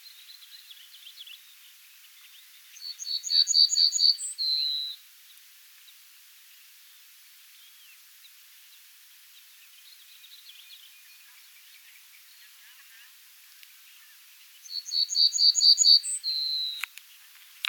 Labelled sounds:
Pine Bunting (Emberiza leucocephalos)
- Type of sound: song